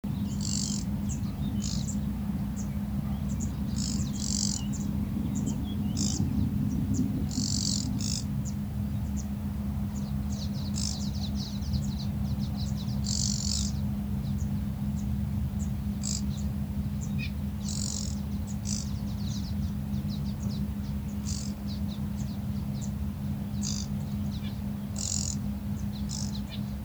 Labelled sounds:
Sedge Warbler (Acrocephalus schoenobaenus)
- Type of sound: call
- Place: Carreira, Leiria, Leiria, Portugal
- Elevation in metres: 0
- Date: 2018-08-04 08:00